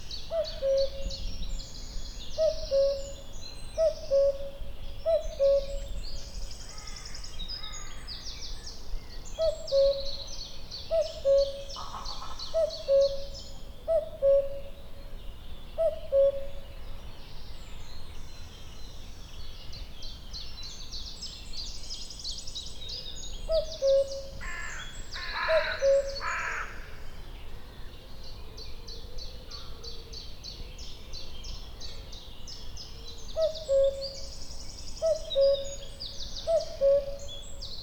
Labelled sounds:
Common Cuckoo (Cuculus canorus)
- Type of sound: song
- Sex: male
- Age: adult
- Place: Region Hannover (near Wunstorf), Niedersachsen, Germany
- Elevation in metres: 40
- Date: 2021-05-24 05:42